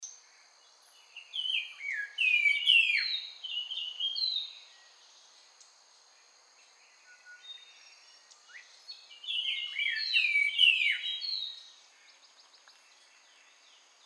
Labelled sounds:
Nava's Wren (Hylorchilus navai)
- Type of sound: call, song
- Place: Reserva de la Biosfera Selva el Ocote, Chiapas, Mexico
- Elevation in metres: 800
- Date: 2015-03-20 08:41
- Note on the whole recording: 3rd recording of this individual; good calls after 1:55